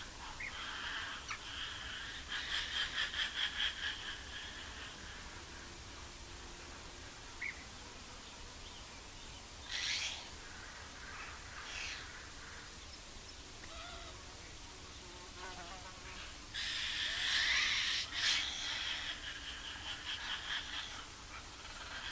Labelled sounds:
European Roller (Coracias garrulus)
- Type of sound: call